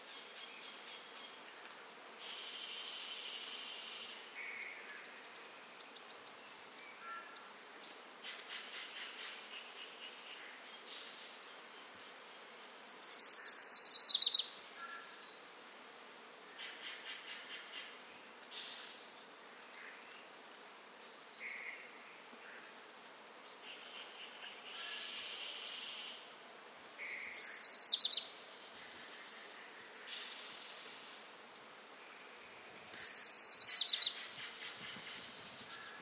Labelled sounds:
Lucy's Warbler (Leiothlypis luciae)